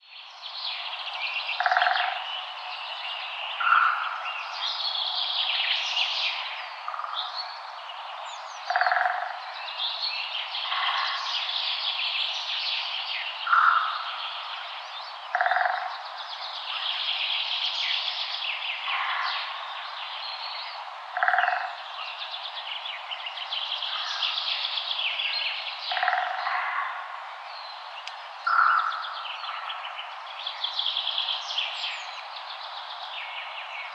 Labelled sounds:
Great Spotted Woodpecker (Dendrocopos major)
- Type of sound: drumming
- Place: Riesewohld, Dithmarschen, Schleswig-Holstein, Germany
- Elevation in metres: 30
- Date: 2012-03-14
- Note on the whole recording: in mixed forest, several specimens drumming